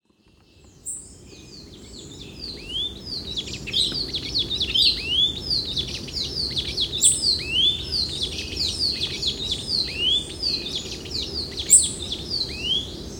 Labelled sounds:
Azure-shouldered Tanager (Thraupis cyanoptera)
- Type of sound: song
- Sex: male
- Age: adult
- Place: Rua das Amoreiras, Reserva Florestal Morro Grande, São Lourenço da Serra, São Paulo, Brazil
- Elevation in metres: 1000
- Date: 2020-09-24 07:21
- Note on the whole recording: Behavior: bird singing at midstory (~ 4 m height). Habitat: secondary forest. Recorded with cell phone and homemade parabolic